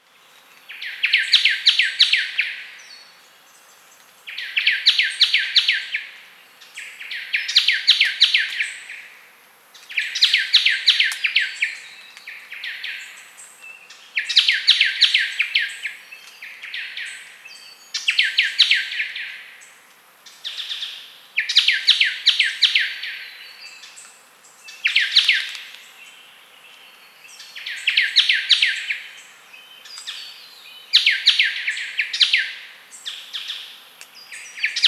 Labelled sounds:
White-cheeked Honeyeater (Phylidonyris niger)
- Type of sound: call, song
- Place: Yuraygir National Park, New South Wales, Australia
- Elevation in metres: 10
- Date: 2015-10-17 08:30